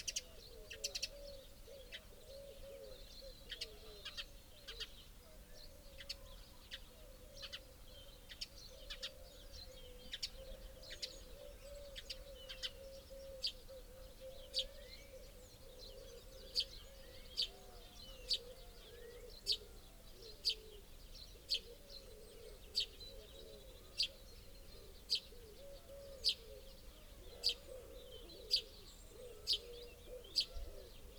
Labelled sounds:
Eurasian Tree Sparrow (Passer montanus)
- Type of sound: call